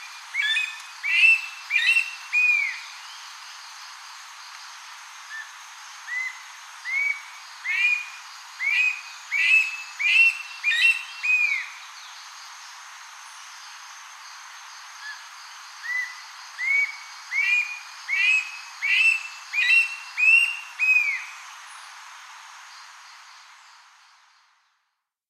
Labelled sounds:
Grey-hooded Attila (Attila rufus)
- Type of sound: song